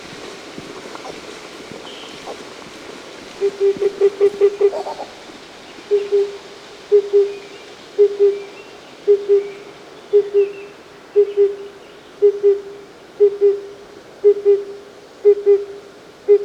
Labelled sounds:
Oriental Cuckoo (Cuculus optatus)
- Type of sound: call, song
- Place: Kabansky District, Buryatia, Russian Federation
- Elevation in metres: 440
- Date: 2019-06-25 21:00